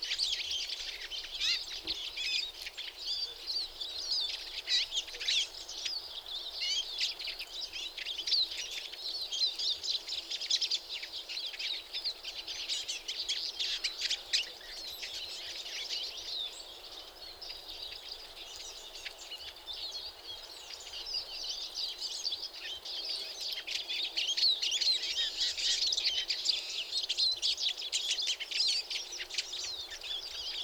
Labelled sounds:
Eurasian Siskin (Spinus spinus)